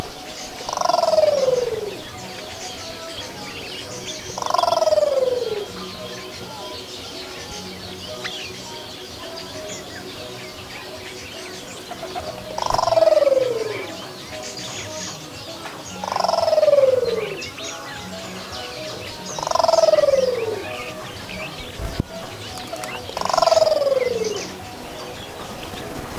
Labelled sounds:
Mourning Collared Dove (Streptopelia decipiens)
- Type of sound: call
- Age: adult
- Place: Central Kanyamwa (near MIrogi), Ndhiwa, Homa Bay County, Kenya
- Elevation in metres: 1400
- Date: 2023-05-30 07:00